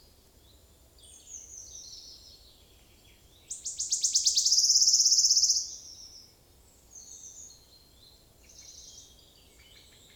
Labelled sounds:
Wood Warbler (Phylloscopus sibilatrix)
- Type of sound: song